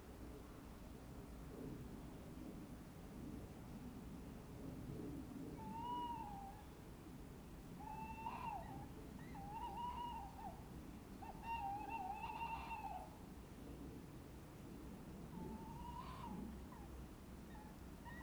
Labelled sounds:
Tawny Owl (Strix aluco)
- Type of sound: song